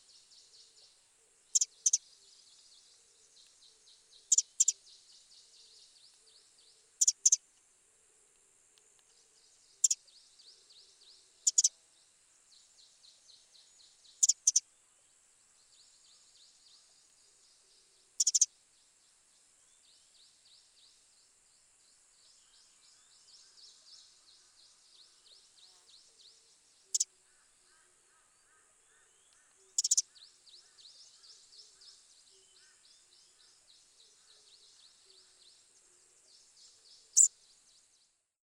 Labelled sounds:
Eurasian Wren (Troglodytes troglodytes)
- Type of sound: call